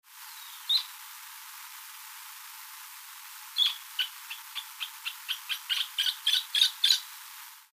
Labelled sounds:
Austral Pygmy Owl (Glaucidium nana)
- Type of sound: call
- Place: Curacaví, Melipilla, Región Metropolitana, Chile
- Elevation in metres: 400
- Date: 2020-01-17 10:00
- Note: canto territorial